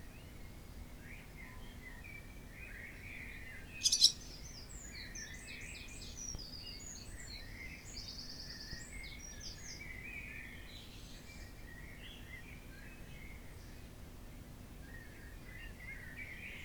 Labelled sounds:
Barn Swallow (Hirundo rustica)
- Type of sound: song